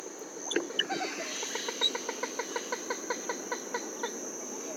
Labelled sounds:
Purple Gallinule (Porphyrio martinica)
- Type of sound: call
- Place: Ventanilla, Mazunte, Santa María Tonameca, Oaxaca, Mexico
- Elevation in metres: 60
- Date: 2021-02-14 09:30